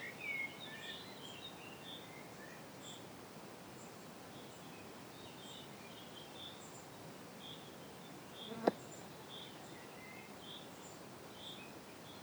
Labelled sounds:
Spotted Flycatcher (Muscicapa striata)